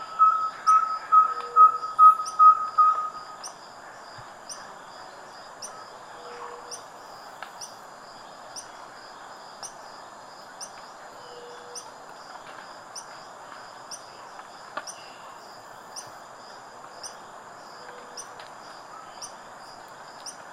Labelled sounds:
Rusty-belted Tapaculo (Liosceles thoracicus)
- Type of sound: song